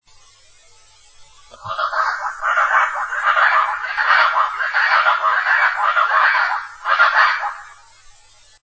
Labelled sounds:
Speckled Chachalaca (Ortalis guttata)
- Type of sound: call
- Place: Camp Site Sepriato2, Cusco, coordinates-11.49, -72.47, Peru
- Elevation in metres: 400
- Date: 2007-07-18 09:00
- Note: Calls of a group